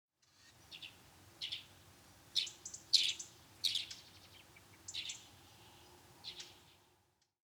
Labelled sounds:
Alpine Accentor (Prunella collaris)
- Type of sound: flight call
- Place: Cordes-sur-Ciel, Tarn, Occitanie, France
- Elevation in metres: 280
- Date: 2022-12-11 07:45